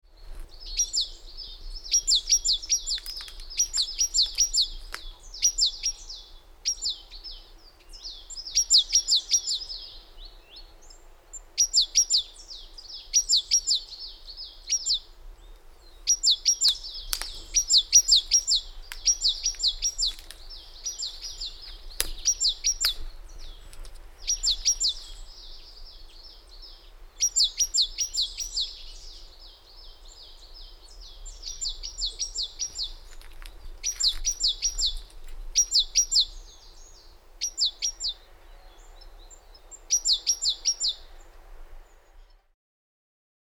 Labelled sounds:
Great Tit (Parus major)
- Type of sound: call
- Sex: male
- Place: Gmina Lipowiec Kościelny, mławski, mazowieckie, Poland
- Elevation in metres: 160
- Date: 2017-03-01 09:00